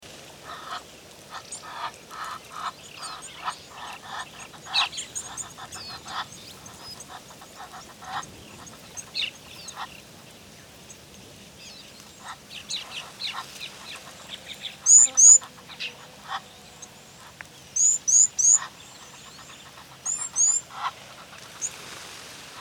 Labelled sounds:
Egyptian Goose (Alopochen aegyptiaca)
- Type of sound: call
- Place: Kruger Park, Ehlanzeni, Mpumalanga, South Africa
- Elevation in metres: 320
- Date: 2019-07-09 10:00
- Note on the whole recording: Male calling from edge of dam